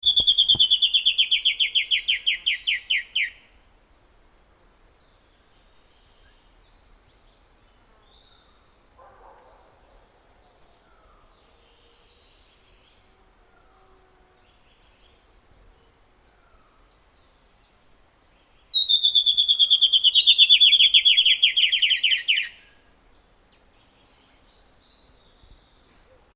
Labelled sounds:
White-bellied Antbird (Myrmeciza longipes)
- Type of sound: song
- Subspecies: boucardi
- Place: Finca la Magnolia, El Toumo, Ibagué, Tolima, Colombia
- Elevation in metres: 1000
- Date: 2019-05-12 08:00